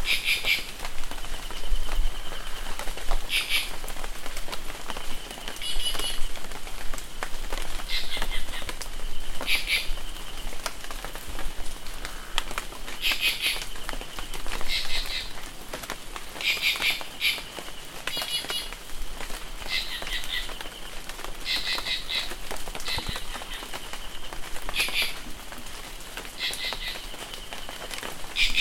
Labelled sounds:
Inca Jay (Cyanocorax yncas)
- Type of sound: song